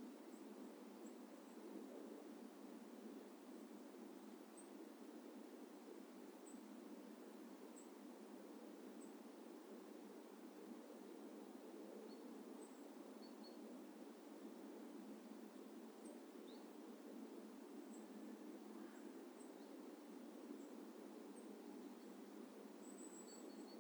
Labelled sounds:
Goldcrest (Regulus regulus)
- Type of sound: call